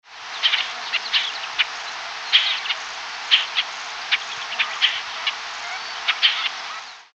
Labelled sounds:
Saffron-cowled Blackbird (Xanthopsar flavus)
- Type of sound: call
- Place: Estancia Los Quirquinchos, Entre Rios, Argentina
- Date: 2000-12-28